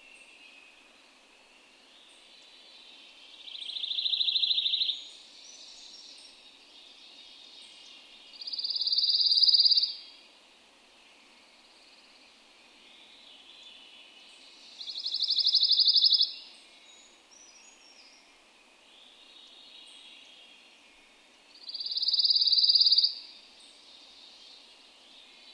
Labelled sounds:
Pine Warbler (Setophaga pinus)
- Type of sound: song